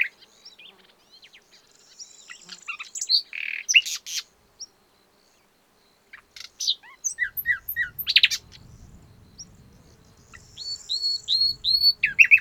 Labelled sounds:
Common Nightingale (Luscinia megarhynchos)
- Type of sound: song